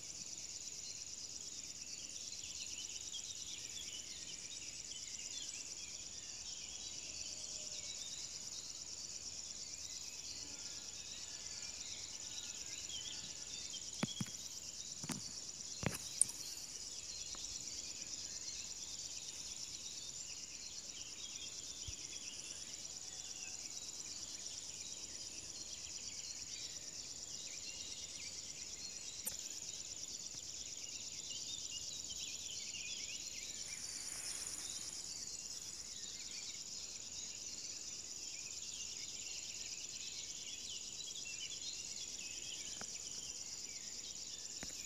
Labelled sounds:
River Warbler (Locustella fluviatilis)
- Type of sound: song